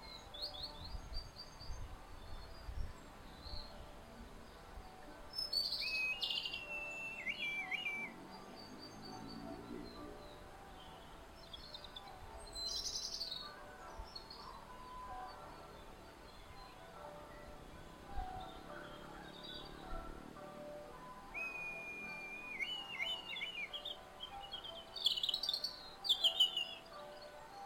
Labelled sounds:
Red Kite (Milvus milvus)
- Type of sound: call